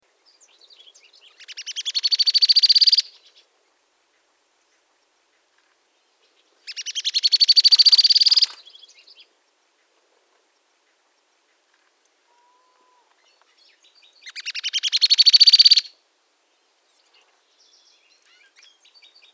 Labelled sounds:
Canyon Canastero (Asthenes pudibunda)
- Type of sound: song
- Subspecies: neglecta
- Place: road to Huaylas, Ancash, Peru
- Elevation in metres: 2770
- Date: 2010-01-24 08:30